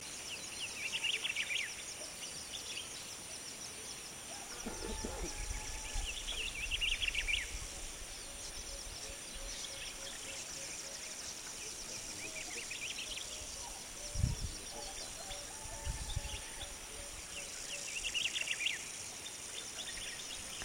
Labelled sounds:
Whistling Cisticola (Cisticola lateralis)
- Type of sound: song
- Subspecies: lateralis
- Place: Track E of Gyankobo, Twifo, Central., Ghana
- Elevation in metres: 140
- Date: 2017-11-25 08:57